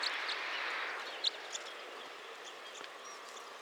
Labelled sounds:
Red Crossbill (Loxia curvirostra)
- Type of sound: flight call
- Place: Le Reposoir, Haute-Savoie, Auvergne-Rhône-Alpes, France
- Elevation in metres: 1800
- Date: 2020-06-12 08:30